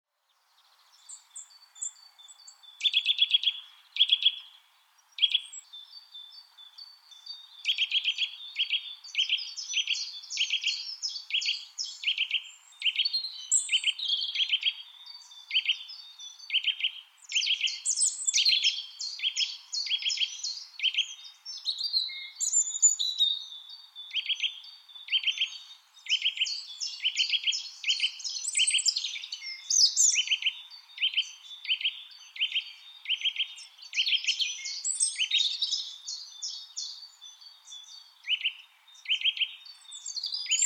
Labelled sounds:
Eurasian Nuthatch (Sitta europaea)
- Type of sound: call, flight call
- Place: De Kieviet, Wassenaar, ZH, Netherlands
- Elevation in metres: 1
- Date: 2014-04-01 10:20